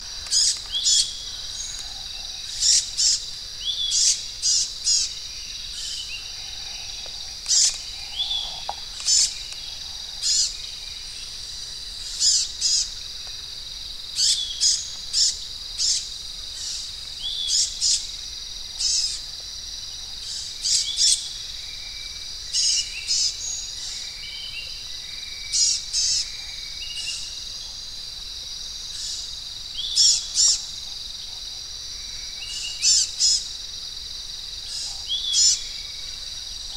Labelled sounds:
Red-legged Honeycreeper (Cyanerpes cyaneus)
- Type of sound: call
- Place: Bonampak, Chiapas, Mexico
- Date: 2003-04-10 18:00
- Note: ID certainty 100%. (Archiv. tape 165 side B track 14 seq. B)